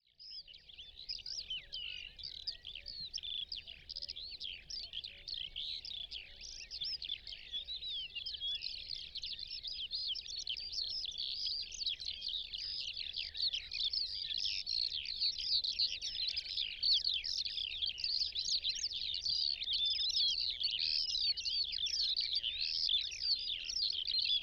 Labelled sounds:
Eurasian Skylark (Alauda arvensis)
- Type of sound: song
- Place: Páramos del Duratón (near Burgomillodo), Segovia, Castilla y León, Spain
- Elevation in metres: 1000
- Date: 2022-05-06 07:00